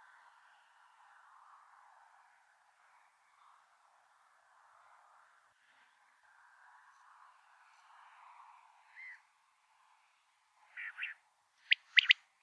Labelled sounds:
Common Quail (Coturnix coturnix)
- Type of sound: song